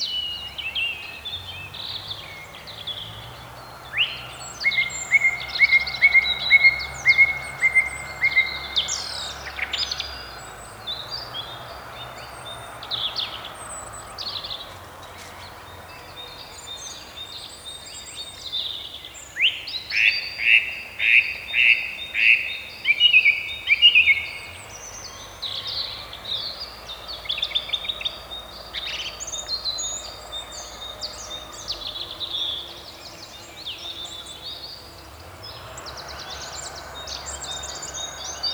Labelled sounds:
Song Thrush (Turdus philomelos)
- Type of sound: song